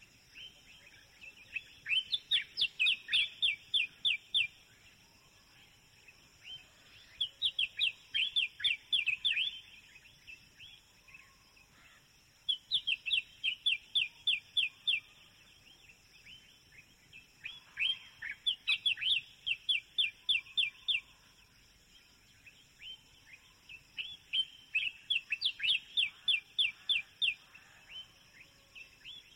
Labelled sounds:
Splendid Sunbird (Cinnyris coccinigastrus)
- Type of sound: song